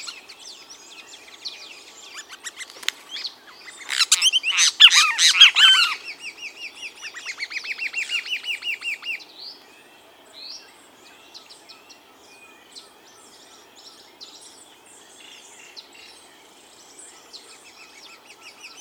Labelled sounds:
Green-backed Becard (Pachyramphus viridis)